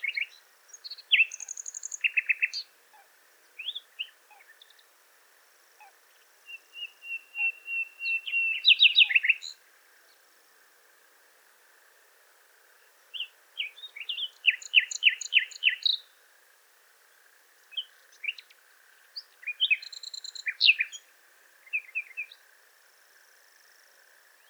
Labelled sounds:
Common Nightingale (Luscinia megarhynchos)
- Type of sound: song